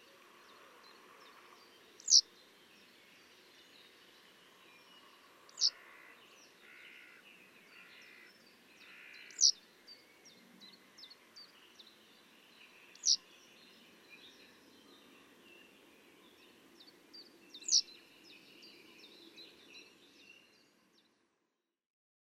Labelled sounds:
Western Yellow Wagtail (Motacilla flava)
- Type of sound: song?